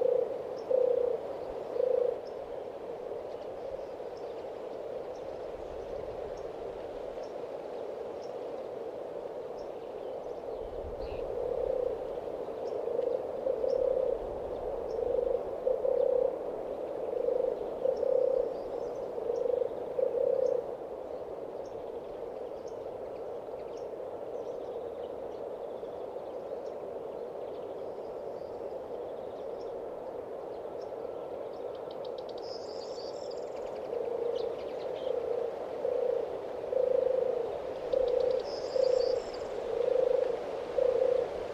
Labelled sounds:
European Turtle Dove (Streptopelia turtur)
- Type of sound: song